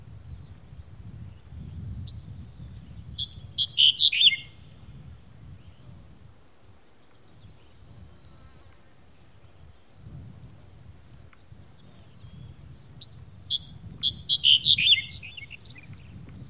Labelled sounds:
Black-headed Bunting (Emberiza melanocephala)
- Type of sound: song
- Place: Ararat, Vedi Hills, Armenia
- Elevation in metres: 950
- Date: 2014-05-28 08:30